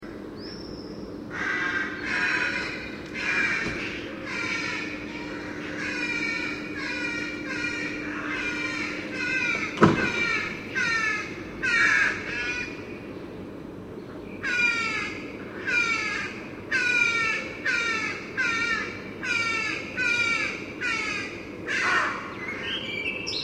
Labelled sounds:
Rook (Corvus frugilegus)
- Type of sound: begging call, call
- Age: juvenile
- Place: Lyon, Rhône, Auvergne-Rhône-Alpes, France
- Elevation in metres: 170
- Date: 2020-04-24 07:00
- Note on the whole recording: Jeunes au nid